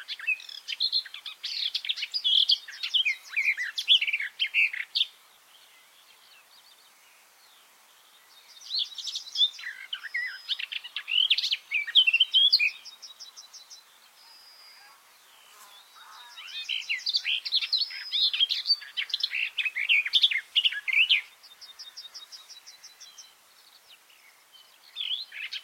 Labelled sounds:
Garden Warbler (Sylvia borin)
- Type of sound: song